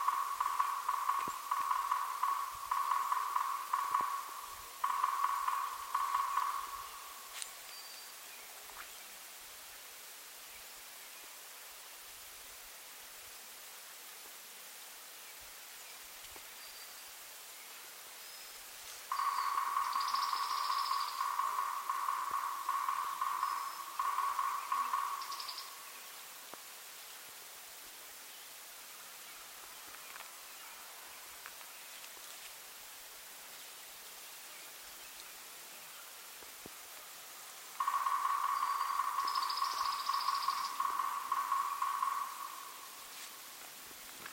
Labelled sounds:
Yellow-bellied Sapsucker (Sphyrapicus varius)
- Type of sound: drumming